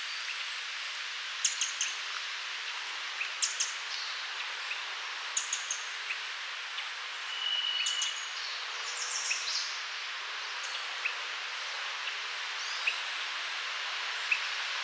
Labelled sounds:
Swainson's Thrush (Catharus ustulatus)
- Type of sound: call